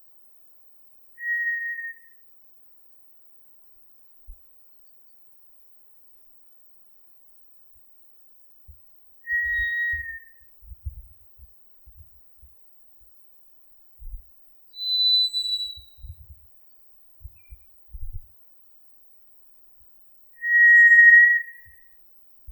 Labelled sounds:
White's Thrush (Zoothera aurea)
- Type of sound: song